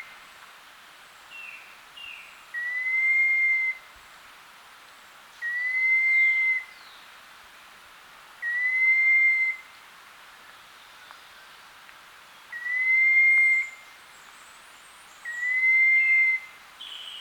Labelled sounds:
Bicolored Antpitta (Grallaria rufocinerea)
- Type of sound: call